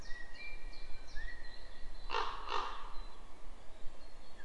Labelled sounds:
Northern Raven (Corvus corax)
- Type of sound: call
- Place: Bieszczady Mts., Gmina Cisna, leski, Podkarpackie Voivodeship, Poland
- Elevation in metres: 650
- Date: 2020-04-29 06:10
- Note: mixed forest, automatic record